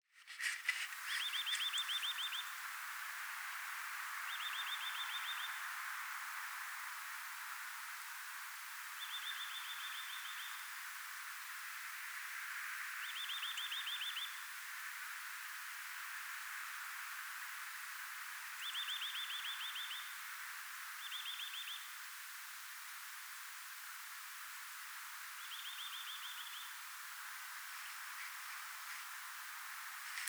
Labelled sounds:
Eurasian Nuthatch (Sitta europaea)
- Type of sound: song
- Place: Embalse de Selga de Ordás, León, Castilla y León, Spain
- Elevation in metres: 950
- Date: 2023-01-29 10:00